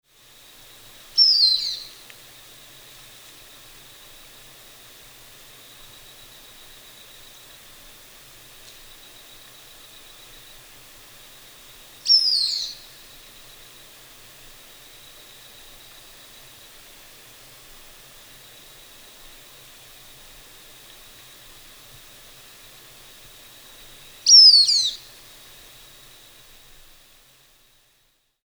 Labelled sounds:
White-rumped Hawk (Parabuteo leucorrhous)
- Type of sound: canto
- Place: Pindobas IV, Conceicao do Castelo-ES, Espírito Santo, Brazil
- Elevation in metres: 1060
- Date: 2017-07-14 09:20
- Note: habitat:Mata Atlântica - altitude; recorder:Sony PCM-M10; microphone:Sennheiser ME-066; volume setting:8.; weather:Nublado